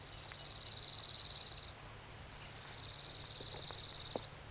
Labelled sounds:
Cirl Bunting (Emberiza cirlus)
- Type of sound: song
- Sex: male
- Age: adult
- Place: Arrondissement d'Arles (near Saint-Rémy-de-Provence), Bouches-du-Rhone, Provence-Alpes-Côte d'Azur, France
- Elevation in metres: 380
- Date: 2021-05-24 07:29